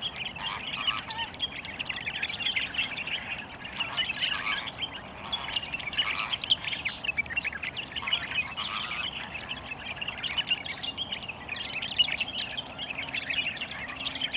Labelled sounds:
Greater Flamingo (Phoenicopterus roseus)
- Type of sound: call